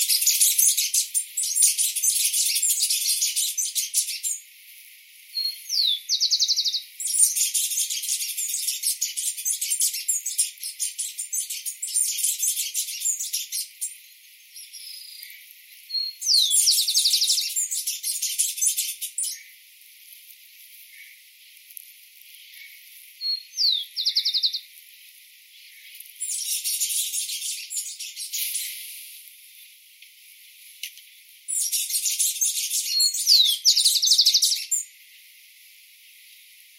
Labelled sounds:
Black-capped Warbling Finch (Microspingus melanoleucus)